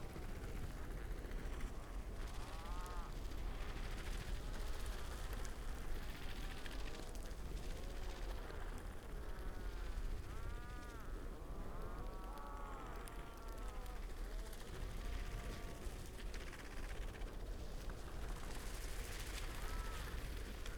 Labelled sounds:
Atlantic Puffin (Fratercula arctica)
- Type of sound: call